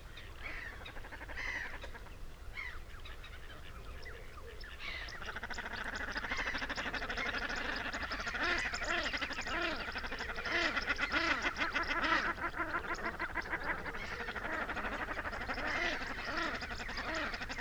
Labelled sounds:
Common Shelduck (Tadorna tadorna)
- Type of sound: call